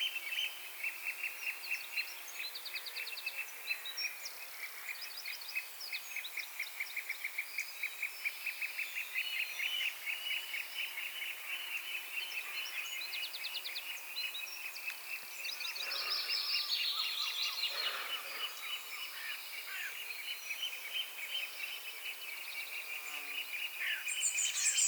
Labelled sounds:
Eurasian Oystercatcher (Haematopus ostralegus)